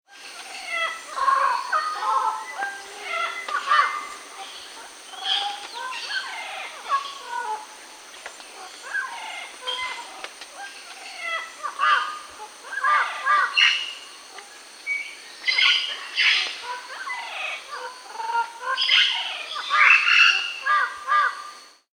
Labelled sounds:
Festive Amazon (Amazona festiva)
- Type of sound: call, call perched
- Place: R’o Yanayacu area near Muyuna lodge, Loreto, Peru
- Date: 2010-08-02 6:30